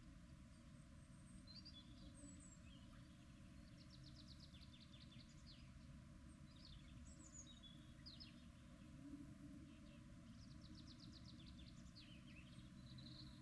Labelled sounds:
Song Thrush (Turdus philomelos)
- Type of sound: song